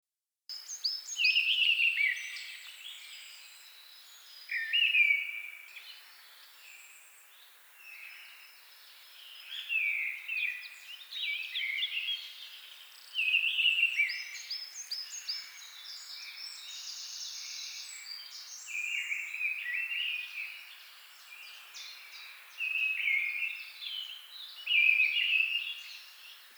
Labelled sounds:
Mistle Thrush (Turdus viscivorus)
- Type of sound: aberrant, song
- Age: adult
- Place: Hagenheim Wald N, Bavaria (near Hofstetten), Landsberg/L. Oberbayern, Bayern, Germany
- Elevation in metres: 700
- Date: 2020-04-16 09:53
- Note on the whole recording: the very unusual special motive - which I only heard in this area since 2008 - is a longer serie of dü-elements - in this recording at the end in 1:47. This Thrush seems to sing for hours in the morning - always to hear when someone is coming along this way